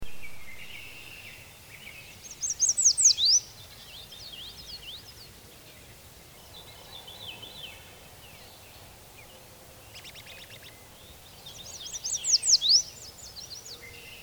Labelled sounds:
American Yellow Warbler (Setophaga aestiva)
- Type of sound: call, song
- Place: Harmony (near Panama), Chautauqua County, New York. Watts Flats Wildlife management Area, United States
- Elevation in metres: 440
- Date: 2016-05-21 07:25
- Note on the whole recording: Intervals shortened,. No boost nor noise reduction used